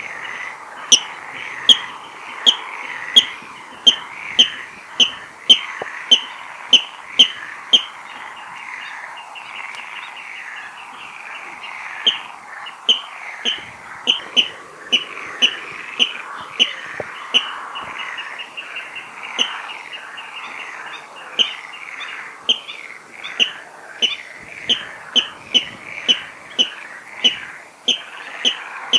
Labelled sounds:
Water Rail (Rallus aquaticus)
- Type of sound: song